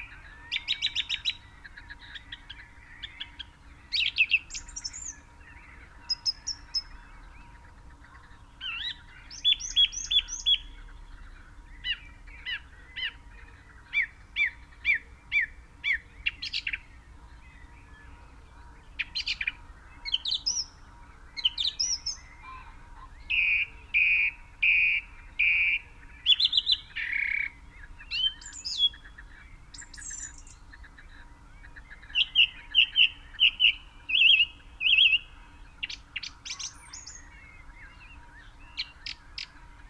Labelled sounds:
Song Thrush (Turdus philomelos)
- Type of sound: song